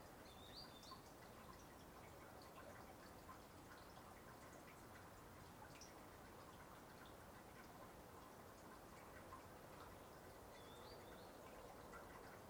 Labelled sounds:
Green Sandpiper (Tringa ochropus)
- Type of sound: call
- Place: Zwijndrecht, Zwijndrecht, Zuid-Holland, Netherlands
- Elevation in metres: 0
- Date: 2019-08-31 4:40
- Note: NFC #1